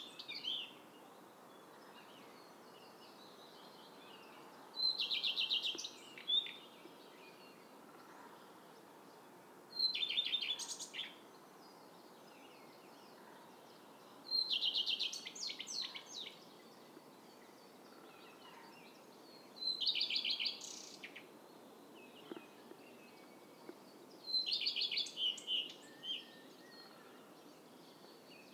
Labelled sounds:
Common Redstart (Phoenicurus phoenicurus)
- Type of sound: song